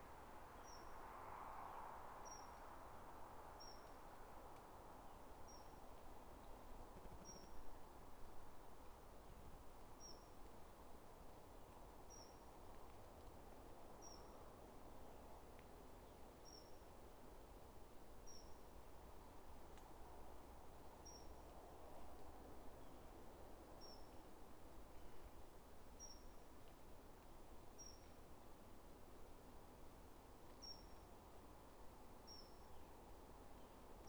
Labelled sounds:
Dunnock (Prunella modularis)